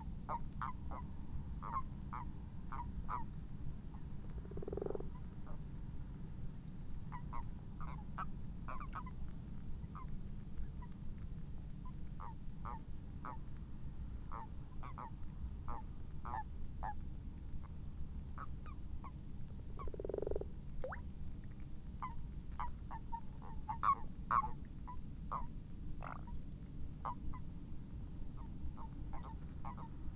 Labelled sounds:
Common Toad (Bufo bufo)
- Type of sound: advertisement call